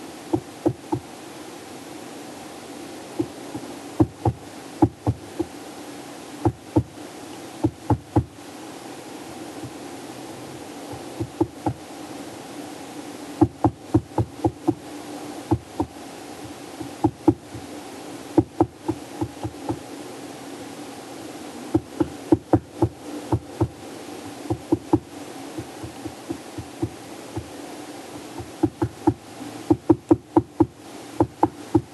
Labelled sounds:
Black Woodpecker (Dryocopus martius)
- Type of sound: drumming